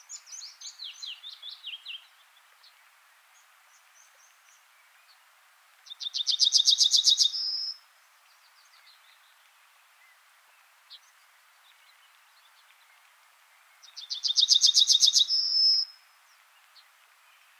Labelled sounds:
Yellowhammer (Emberiza citrinella)
- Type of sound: song